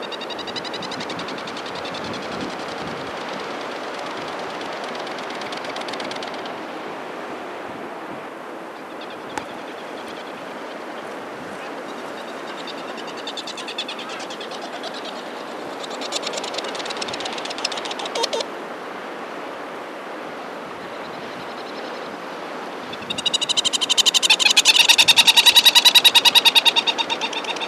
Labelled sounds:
Herald Petrel (Pterodroma heraldica)
- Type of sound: call